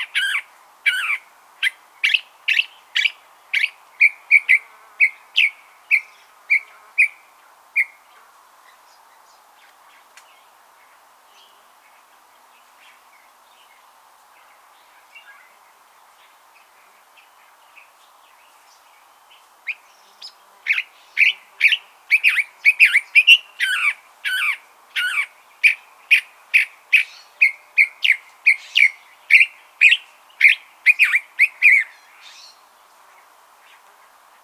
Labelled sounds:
California Thrasher (Toxostoma redivivum)
- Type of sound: song